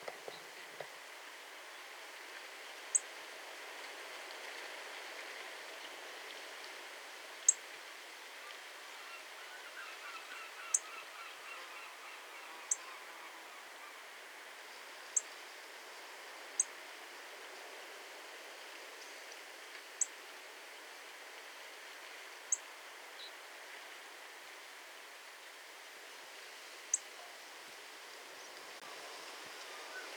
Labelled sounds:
Little Bunting (Emberiza pusilla)
- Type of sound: call, flight call
- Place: Ouessant, Finistère, Bretagne, France
- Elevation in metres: 10
- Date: 2017-11-01 13:00